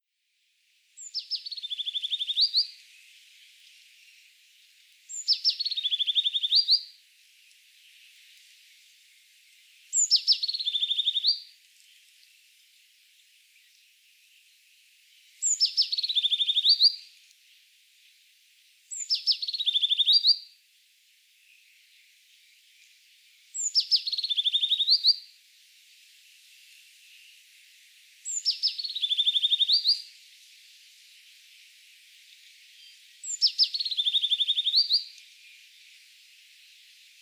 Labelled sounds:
Azure Tit (Cyanistes cyanus)
- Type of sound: song, two song types
- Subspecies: tianschanicus
- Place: Sharyn valley, Almaty province, Kazakhstan
- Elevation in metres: 750
- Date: 2014-05-12 05:30